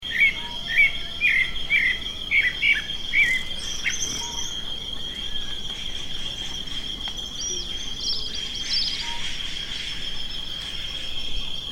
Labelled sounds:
Pale-breasted Thrush (Turdus leucomelas)
- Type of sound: song
- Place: Reserva Ecológica de Guapi Açu (REGUA), RJ, Brazil
- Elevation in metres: 30
- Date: 2014-09-10 06:17
- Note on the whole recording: Same individual as XC243467. More song from bird near main wetlands pond, singing from canopy of mid-stature tree. Signal amplified several dB